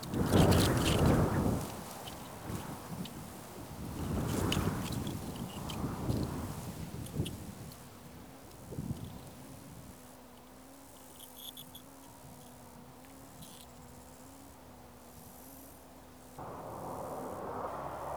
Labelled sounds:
Yersin's Grasshopper (Chorthippus yersini)
- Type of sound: calling song